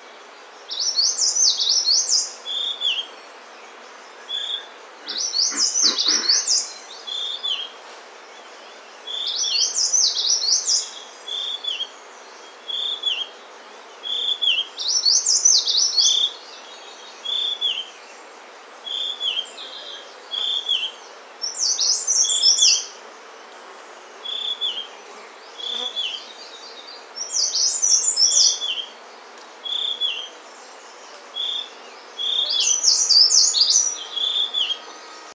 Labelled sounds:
Kloss's Leaf Warbler (Phylloscopus ogilviegranti)
- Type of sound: song